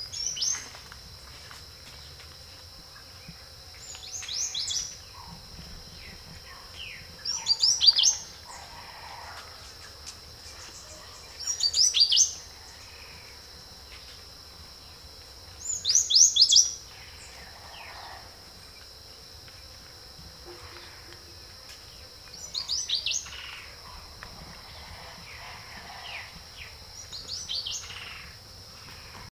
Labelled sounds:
Dusky-headed Brushfinch (Atlapetes fuscoolivaceus)
- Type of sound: song